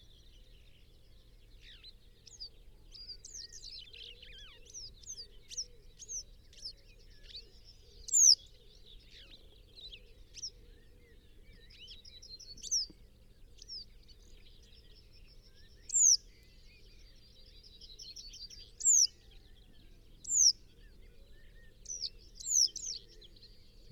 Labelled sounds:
Western Yellow Wagtail (Motacilla flava)